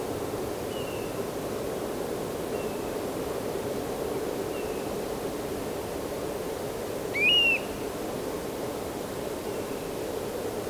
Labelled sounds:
European Golden Plover (Pluvialis apricaria)
- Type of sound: call, flight call, nocturnal flight call
- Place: Filey, North Yorkshire, England, United Kingdom
- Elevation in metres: 50
- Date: 2024-03-01 04:05